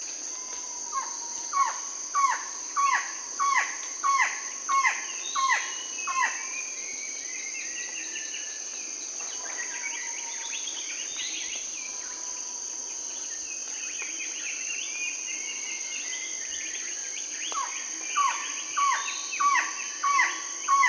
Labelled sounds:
Red-naped Trogon (Harpactes kasumba)
- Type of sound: song
- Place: Sungai Relau, Pahang, Malaysia
- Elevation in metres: 168